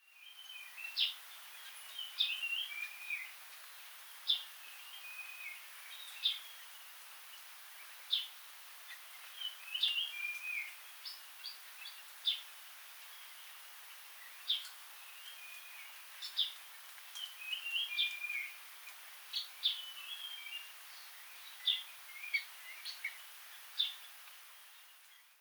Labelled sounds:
Black-headed Bulbul (Brachypodius melanocephalos)
- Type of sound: call
- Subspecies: melanocephalos
- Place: Tad Kuang Si (spring area), Luang Prabang, Laos
- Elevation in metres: 600
- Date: 2020-12-28 07:30
- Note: Not seen calling, but a couple of birds were present in the area